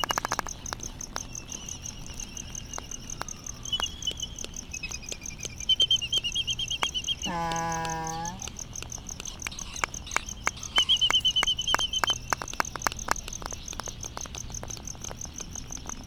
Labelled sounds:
Laysan Albatross (Phoebastria immutabilis)